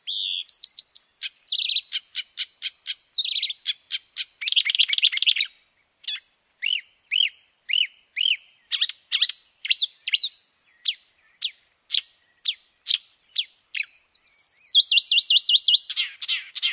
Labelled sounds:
Marsh Warbler (Acrocephalus palustris)